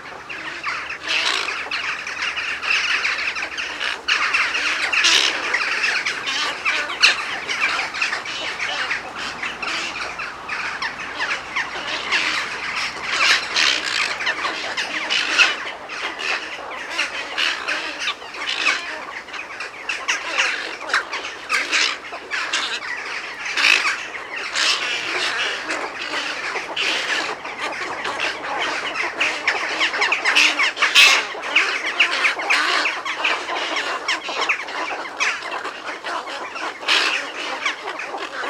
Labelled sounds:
Western Cattle Egret (Bubulcus ibis)